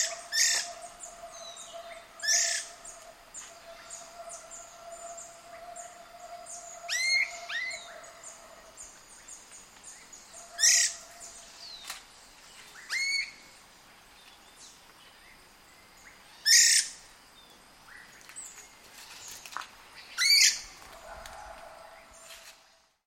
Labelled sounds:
Chestnut-bellied Thrush (Turdus fulviventris)
- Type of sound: song